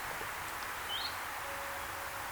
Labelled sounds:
Willow Warbler (Phylloscopus trochilus)
- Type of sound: call
- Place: Gemeinde Schlins (near Schlins), Feldkirch, Vorarlberg, Austria
- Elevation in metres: 480
- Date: 2021-09-05 09:00